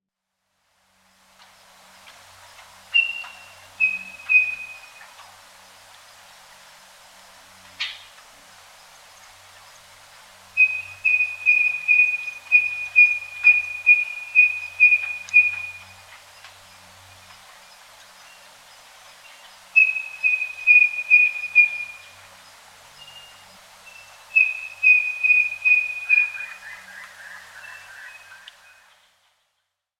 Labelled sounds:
Eastern Yellow Robin (Eopsaltria australis)
- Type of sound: call, song
- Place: The Pilliga, New South Wales, Australia
- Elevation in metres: 320
- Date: 2015-03-30 07:00
- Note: Pre-dawn song & calls